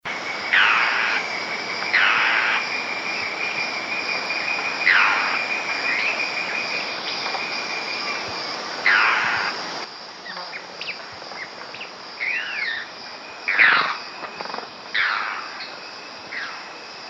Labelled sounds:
Dusky-throated Antshrike (Thamnomanes ardesiacus)
- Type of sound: call, calls
- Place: Rio Chandless, Parque Estadual Chandless, Manoel Urbano, Acre, Brazil
- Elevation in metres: 180
- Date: 2008-02-26 10:00